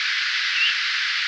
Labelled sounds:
Veery (Catharus fuscescens)
- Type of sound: nocturnal flight call
- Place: Rahway, Union County, New Jersey, United States
- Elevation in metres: 10
- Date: 2021-05-02 18:00
- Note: NFC Suburb 8 hours recording time